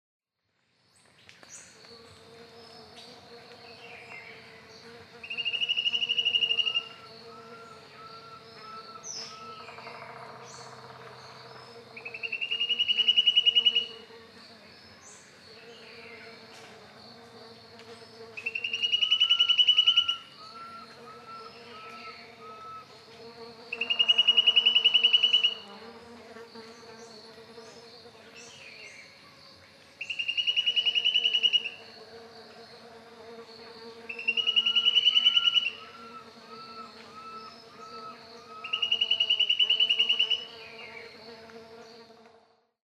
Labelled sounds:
Trilling Gnatwren (Ramphocaenus melanurus)
- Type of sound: song
- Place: Carajás, Aguas Claras area, Pará, Brazil
- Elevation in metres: 320
- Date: 2015-07-17 09:00